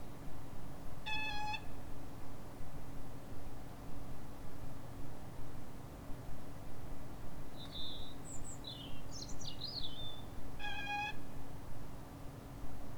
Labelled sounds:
Eurasian Coot (Fulica atra)
- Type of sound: nocturnal flight call
- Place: Hérouville-Saint-Clair, Calvados, Normandie, France
- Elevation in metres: 20
- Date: 2020-04-12 02:15